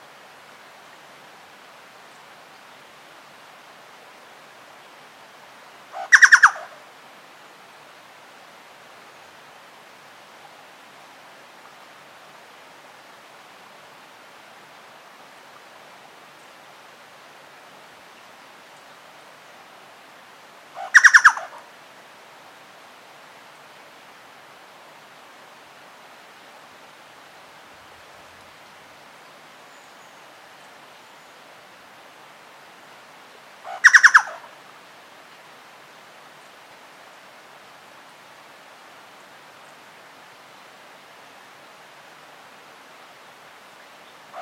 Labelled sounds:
Chucao Tapaculo (Scelorchilus rubecula)